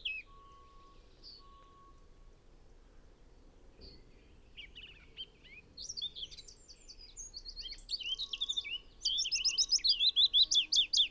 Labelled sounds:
Willow Warbler (Phylloscopus trochilus)
- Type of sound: song